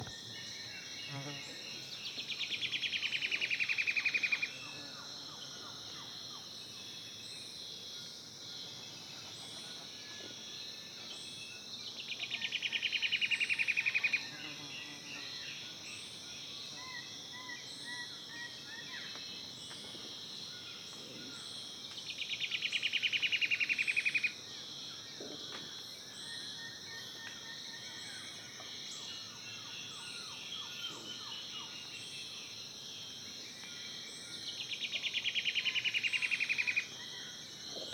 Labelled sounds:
White-flanked Antwren (Myrmotherula axillaris)
- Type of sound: song
- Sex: male
- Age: adult
- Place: Nueva Esperanza, Federico Roman, Pando Department, Bolivia
- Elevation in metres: 140
- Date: 2021-08-22 06:43